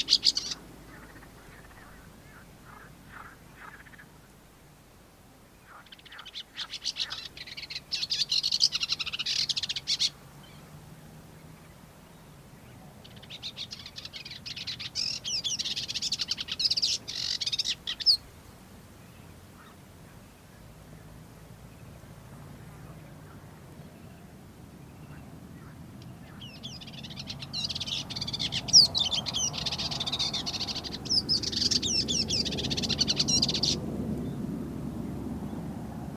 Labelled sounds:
Sykes's Warbler (Iduna rama)
- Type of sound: song